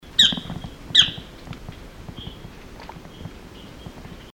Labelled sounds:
Narino Tapaculo (Scytalopus vicinior)
- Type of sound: song, end of female advertising song
- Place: Pichincha: turnoff to Mindo, Ecuador
- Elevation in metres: 1700
- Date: 1992-01-15 07:03